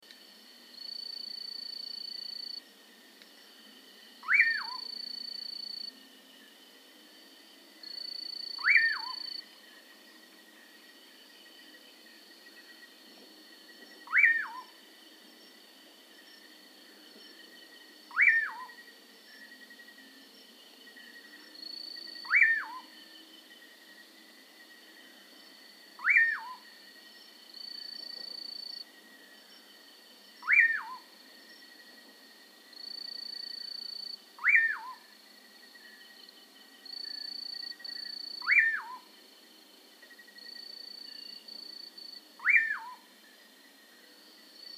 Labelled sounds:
Pauraque (Nyctidromus albicollis)
- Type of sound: song
- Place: Estação Ecológica de Santa Lúcia, Santa Teresa, Espírito Santo, Brazil
- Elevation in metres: 650
- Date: 2016-09-17 22:30